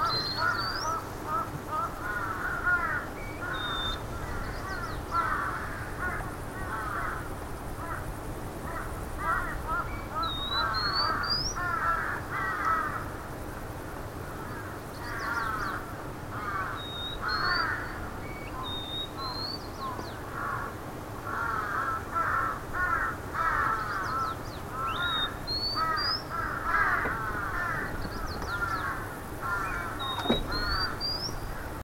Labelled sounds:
Wallcreeper (Tichodroma muraria)
- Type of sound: song